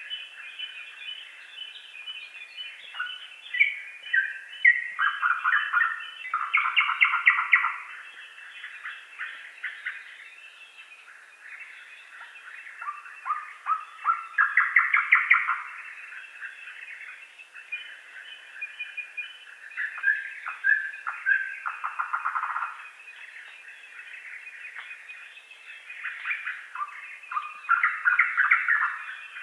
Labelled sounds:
Western Nicator (Nicator chloris)
- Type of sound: song